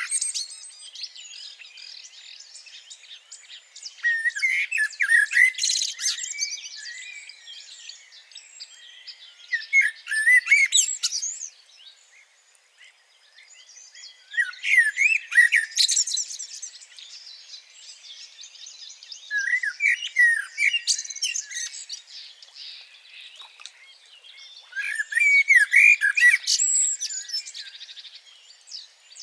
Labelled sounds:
Common Blackbird (Turdus merula)
- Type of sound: song